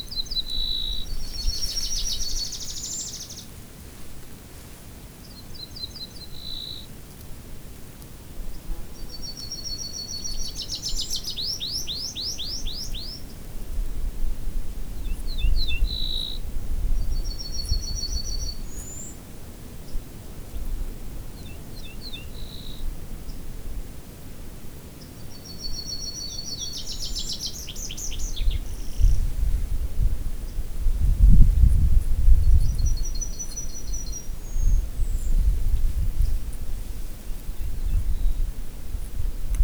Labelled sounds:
Yellowhammer (Emberiza citrinella)
- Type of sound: song